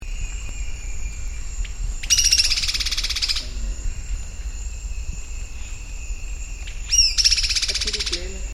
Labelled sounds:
East Amazonian Fire-eye (Pyriglena leuconota)
- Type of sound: call
- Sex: male
- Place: Gnuma Reserve, Santa Bárbara do Pará, Para State, Brazil
- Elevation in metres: 30
- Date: 2005-11-12 11:00
- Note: Recording made in the company of Jacques Vielliard, who identified the bird at the time of recording